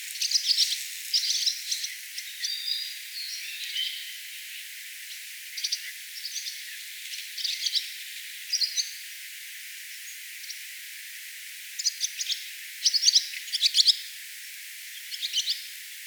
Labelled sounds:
Barn Swallow (Hirundo rustica)
- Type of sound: song
- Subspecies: tytleri
- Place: Rechka Mishiha village at Baikal Ringing Station, Tankhoy, Irkutsk, Russian Federation
- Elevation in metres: 461
- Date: 2018-05-26 16:44